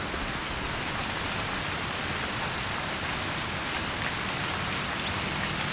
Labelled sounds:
Orange-bellied Flowerpecker (Dicaeum trigonostigma)
- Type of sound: call
- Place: Central Catchment Nature Reserve, Singapore
- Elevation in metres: 60
- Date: 2013-08-12 09:30